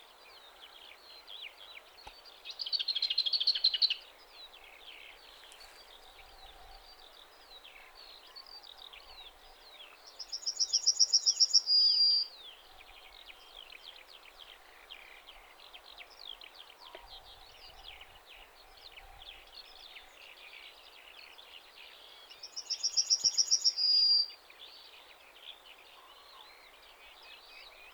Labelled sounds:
Yellowhammer (Emberiza citrinella)
- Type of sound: song